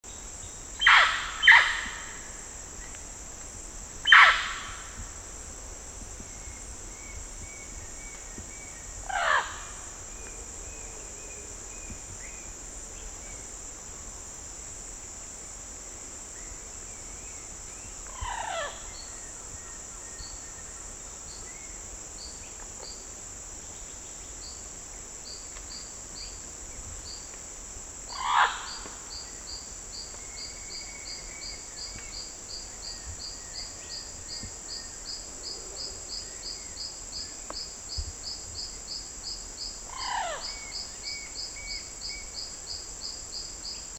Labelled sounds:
Kawall's Amazon (Amazona kawalli)
- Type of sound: call
- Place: Machadinho d'Oeste, Rondônia, Brazil
- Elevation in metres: 120
- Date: 2014-01-25 08:00